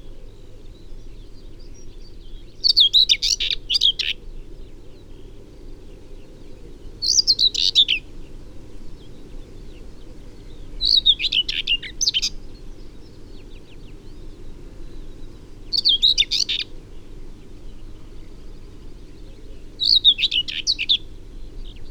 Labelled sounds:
Common Whitethroat (Curruca communis)
- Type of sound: song